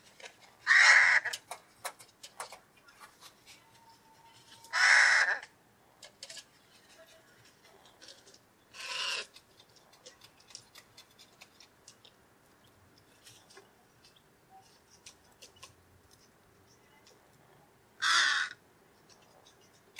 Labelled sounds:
Hooded Crow (Corvus cornix)
- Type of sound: subsong
- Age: juvenile
- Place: Berlin-Kreuzberg, Germany
- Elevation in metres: 40
- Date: 2022-08-08 08:19
- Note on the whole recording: Juvenile Hooded crows (Corvus cornix) grunt during foraging. Urban enviroment with maple, poplar, basswood and plane trees, and also some bushes and lawns. Feeding place covered with gravel. 21°C, light wind ne, clear sky with a few clouds. WS853. Gain: 2.5 dB; NR: -9 dB; LPF: No; HPF: No. Bird ID verified by automatic wildlife camera